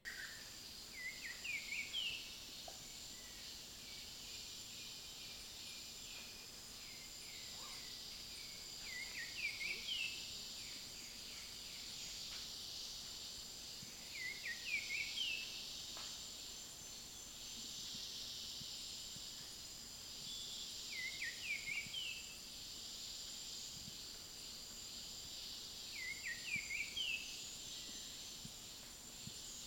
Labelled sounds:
Slate-colored Grosbeak (Saltator grossus)
- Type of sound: song
- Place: Chocó, Bahía Solano, PNN Ensenada de Utría, a ridge above Morro negro, Colombia
- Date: 1991-02-07